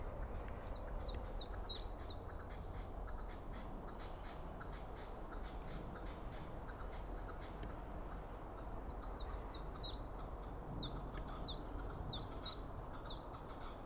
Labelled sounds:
Common Chiffchaff (Phylloscopus collybita)
- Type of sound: song
- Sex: male
- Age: adult
- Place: Great Britain (near Elveden), Suffolk, England, United Kingdom
- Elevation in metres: 40
- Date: 2021-04-29 09:55
- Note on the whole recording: Recorded using Tascam DR-05. No alterations made to recording